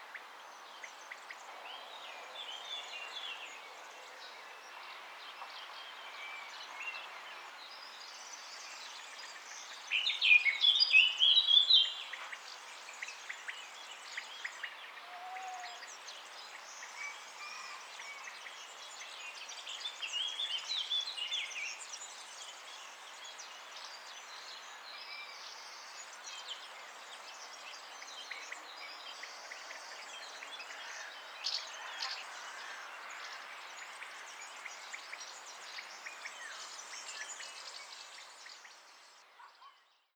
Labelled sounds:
Common Quail (Coturnix coturnix)
- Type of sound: call